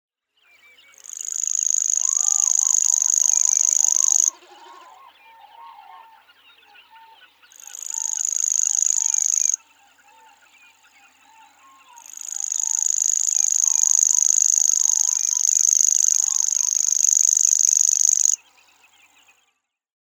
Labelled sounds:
Common Grasshopper Warbler (Locustella naevia)
- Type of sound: song
- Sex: male
- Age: adult
- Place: Biebrza and Narew Valley, Poland
- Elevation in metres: 110
- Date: 2019-05-11 06:00